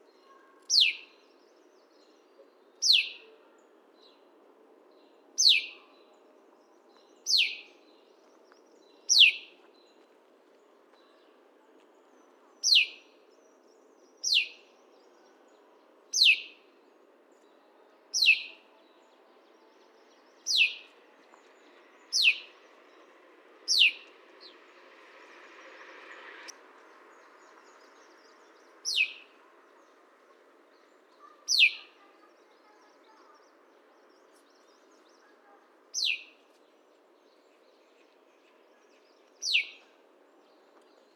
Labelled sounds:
White-browed Laughingthrush (Pterorhinus sannio)
- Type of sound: call
- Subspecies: comis
- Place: Laifengshan National Forest Park, Tengchong, Yunnan, China
- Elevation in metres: 1800
- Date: 2014-03-08 10:00
- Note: Open mixed woodland with dense shrub. Normalised, 8dB NR, 12dB HP 500Hz